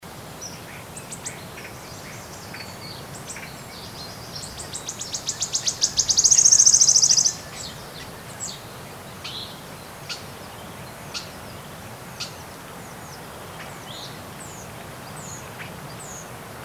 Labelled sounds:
Wood Warbler (Phylloscopus sibilatrix)
- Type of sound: song
- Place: Hallands Väderö, Sweden
- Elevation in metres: 5
- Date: 2017-05-04 13:40
- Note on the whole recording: Within 6 m of the ground in tall beech forest